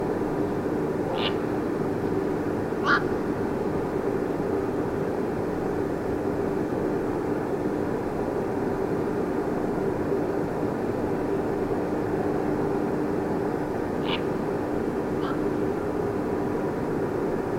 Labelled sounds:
Black-crowned Night Heron (Nycticorax nycticorax)
- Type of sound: nocturnal flight call
- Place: Grabels, Hérault, Occitanie, France
- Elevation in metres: 100
- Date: 2021-04-09 00:30
- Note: Une idée sur ce cri ?